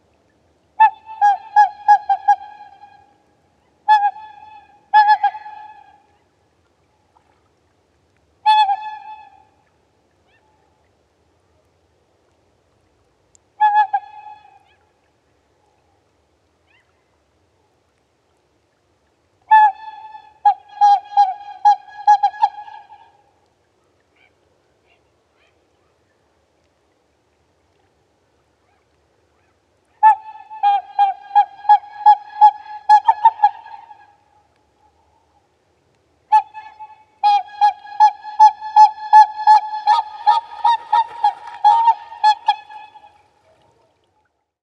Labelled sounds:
Whooper Swan (Cygnus cygnus)
- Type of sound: call